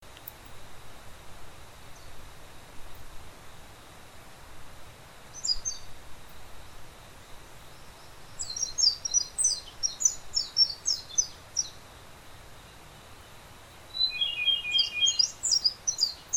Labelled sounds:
Warbling White-eye (Zosterops japonicus)
- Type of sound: song
- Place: Amami national forest Amami Island, Japan
- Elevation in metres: 250
- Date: 2013-06-06 15:00
- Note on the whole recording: Main singer unseen......with Ryukyu Robin